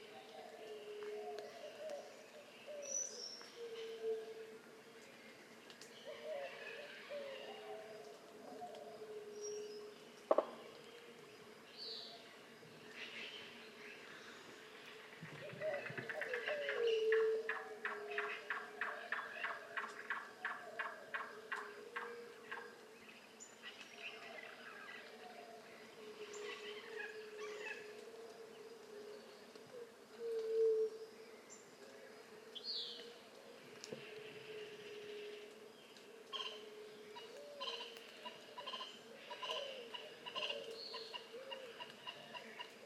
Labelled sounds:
Pale-billed Woodpecker (Campephilus guatemalensis)